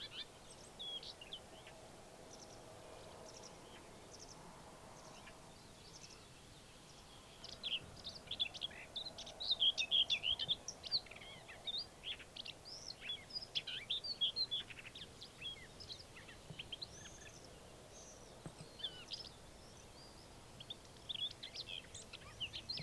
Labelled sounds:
Common Whitethroat (Curruca communis)